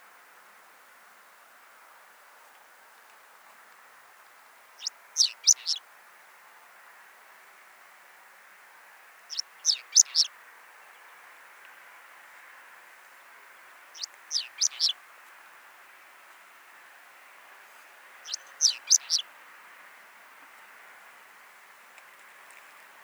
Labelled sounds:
Correndera Pipit (Anthus correndera)
- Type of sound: song